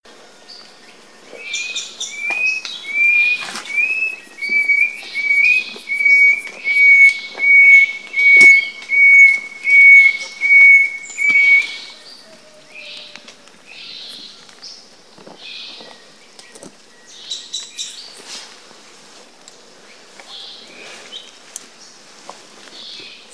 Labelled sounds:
Rondonia Bushbird (Clytoctantes atrogularis)
- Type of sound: call, song
- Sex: male
- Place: Jaci-Paraná, Porto Velho, Rondônia, Brazil
- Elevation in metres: 120
- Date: 2018-07-27 08:00
- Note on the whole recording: Same bird as in XC431861. Pair came very close in response to playback, but only started calling when < 5 m away. Between 1:45 and 1:57 are some sharp calls, presumably in either aggression or contact (as ascribed by Costa et al. 2017: 7), probably given by the male but potentially by the female, which at this point was still unseen. These don't seem to have been previously available on XC, but the same vocalisation can be heard in ML213197